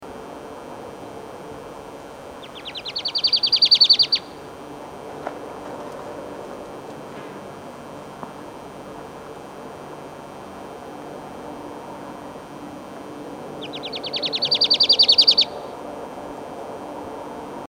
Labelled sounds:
Plumbeous Sierra Finch (Geospizopsis unicolor)
- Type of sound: song
- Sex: female
- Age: adult
- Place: Lago Argentino Department, Santa Cruz Province, Argentina
- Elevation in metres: 1100
- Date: 2020-01-06 09:00